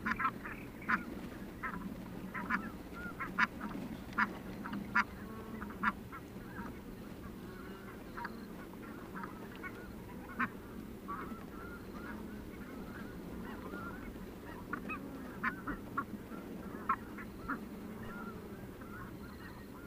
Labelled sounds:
Ross's Goose (Anser rossii)